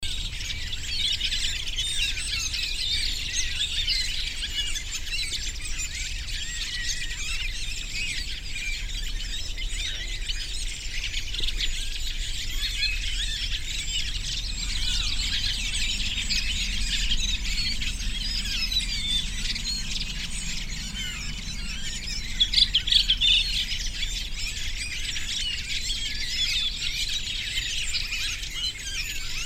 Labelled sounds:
Redwing (Turdus iliacus)
- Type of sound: call
- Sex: female, male
- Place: Dervaig, Argyll and Bute, Scotland, United Kingdom
- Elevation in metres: 0
- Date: 2013-04-15 18:43
- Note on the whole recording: Redwing flocking calls ... parabolic reflector ... not filtered